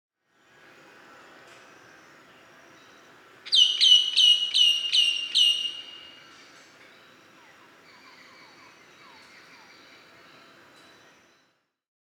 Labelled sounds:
Red-cheeked Parrot (Geoffroyus geoffroyi)
- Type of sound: call
- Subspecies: pucherani
- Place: near Marandan Weser, Batanta, Indonesia
- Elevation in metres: 30
- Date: 2019-08-24 15:30